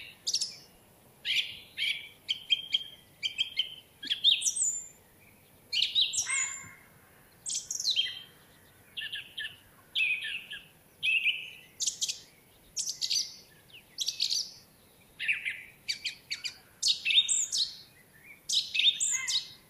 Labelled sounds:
Song Thrush (Turdus philomelos)
- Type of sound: song